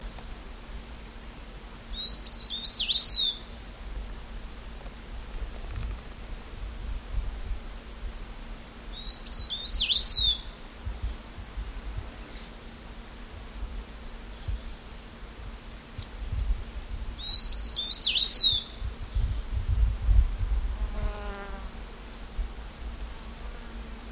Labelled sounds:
Sunda Bush Warbler (Horornis vulcanius)
- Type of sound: song
- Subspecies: everetti
- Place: Timor Barat, Gunung Mutis, Indonesia
- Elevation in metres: 1600
- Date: 1999-04-26
- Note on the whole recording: Previously published on AVoCet as AV4952. Certainty: 100%. ID determined by: not specifically indicated; recordist normally sees birds recorded and indicates if any question; familiar. GPS: GoogleEarth. Habitat: thick scrubby habitat and sparse trees on rocks, plenty of moss and epiphytes. 4-note song